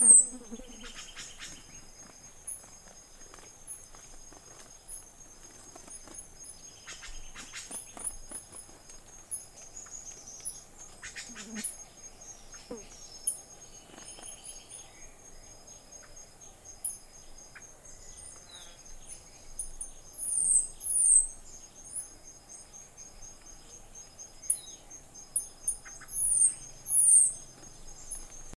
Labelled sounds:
Pectoral Sparrow (Arremon taciturnus)
- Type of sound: canto